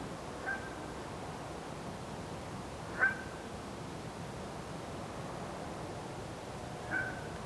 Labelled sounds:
Canada Goose (Branta canadensis)
- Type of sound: nocturnal flight call
- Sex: female
- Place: Amersfoort, Amersfoort, Utrecht, Netherlands
- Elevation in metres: 30
- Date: 2020-04-08 03:19
- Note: Heard on nocmig recording in garden